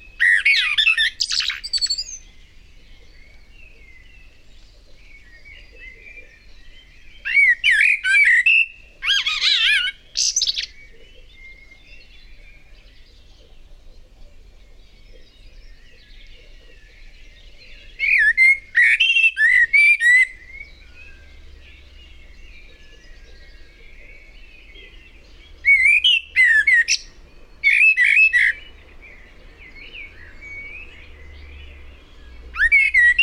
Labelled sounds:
Common Blackbird (Turdus merula)
- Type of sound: song